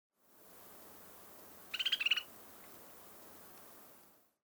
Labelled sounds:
Snow Bunting (Plectrophenax nivalis)
- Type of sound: call
- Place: Forest Road 152 area, off of Gunflint Trail, Superior National Forest (near Grand Marais), Cook County, Minnesota, United States
- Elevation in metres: 550
- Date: 2014-10-28 10:25
- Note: one of pair of foraging birds on a large gravel covered opening in the forest